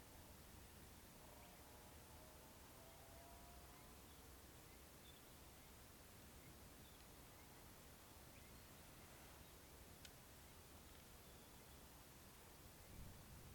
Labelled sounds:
Spotted Crake (Porzana porzana)
- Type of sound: song